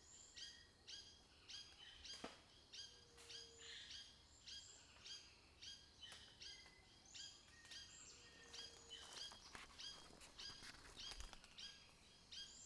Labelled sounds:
Green Hermit (Phaethornis guy)
- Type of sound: call